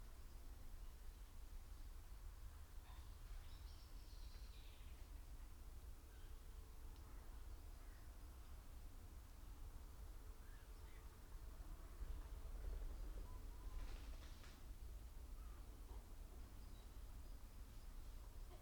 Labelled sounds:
Common Pheasant (Phasianus colchicus)